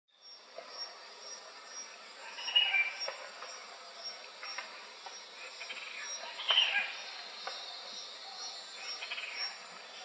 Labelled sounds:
Squirrel Cuckoo (Piaya cayana)
- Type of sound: call
- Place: ARCC, Madre de Dios, Peru
- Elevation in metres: 240
- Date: 2013-03-01 09:33